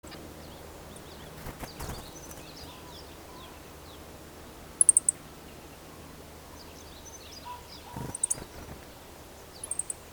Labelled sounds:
Meadow Bunting (Emberiza cioides)
- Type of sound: alarm call, call, song
- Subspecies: weigoldi
- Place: Khasanskiy rayon, Primorskiy kray, Russian Federation
- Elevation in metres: 130
- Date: 2015-05-07 08:00